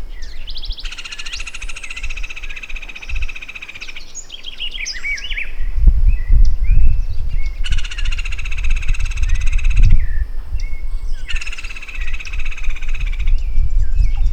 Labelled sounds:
Hoffmann's Woodpecker (Melanerpes hoffmannii)
- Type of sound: call
- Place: Puntarenas, Costa Rica
- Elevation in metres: 1400
- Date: 2013-05-29 08:20